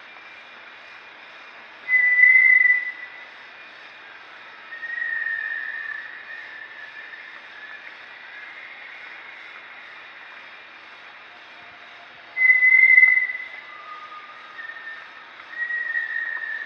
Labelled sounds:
Little Tinamou (Crypturellus soui)
- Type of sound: call